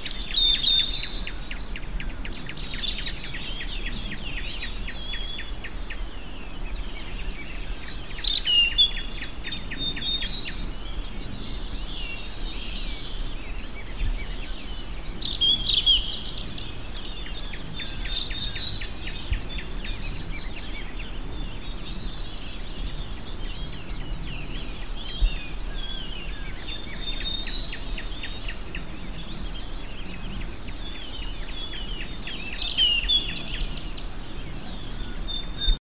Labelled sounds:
Andean Slaty Thrush (Turdus nigriceps)
- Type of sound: song